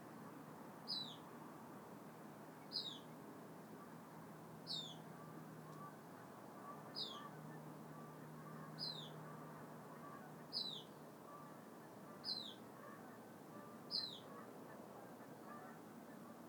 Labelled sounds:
Black Phoebe (Sayornis nigricans)
- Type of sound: call